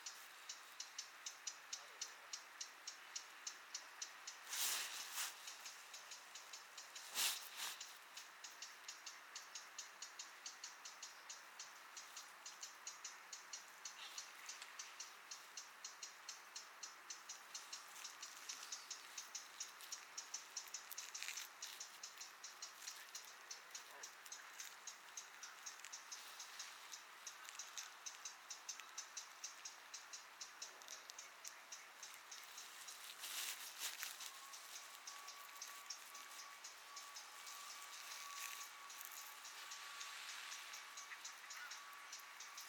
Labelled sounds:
Eurasian Blackcap (Sylvia atricapilla)
- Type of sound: call
- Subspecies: atricapilla
- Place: Hamburg, Hamburg, Germany
- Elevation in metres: 20
- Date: 2016-09-15 07:20